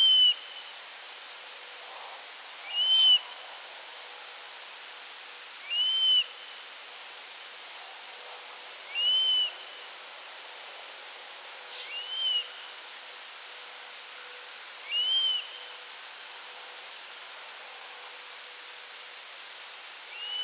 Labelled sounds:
Eurasian Stone-curlew (Burhinus oedicnemus)